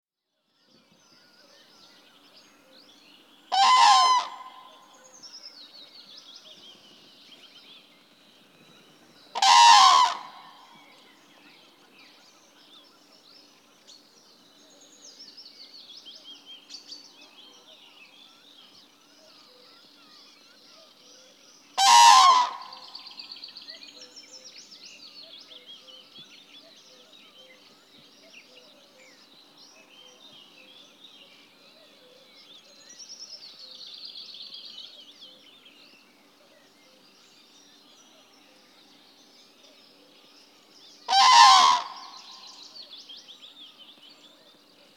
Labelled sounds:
Common Crane (Grus grus)
- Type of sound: call, flight call
- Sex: female, male
- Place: Trzcianne (near Szorce), Mońki County, Podlaskie Voivodeship, Poland
- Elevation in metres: 100
- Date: 2012-05-03 05:00